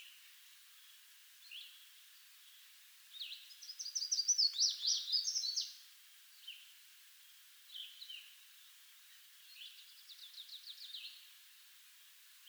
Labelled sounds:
Red-faced Warbler (Cardellina rubrifrons)
- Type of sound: song